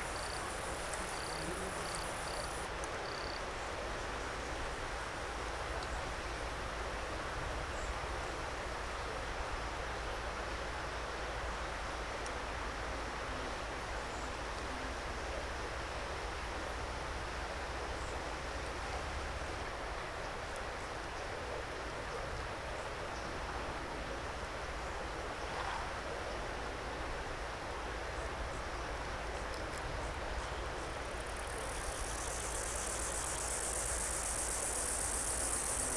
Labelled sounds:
Rufous Grasshopper (Gomphocerippus rufus)
- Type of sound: calling song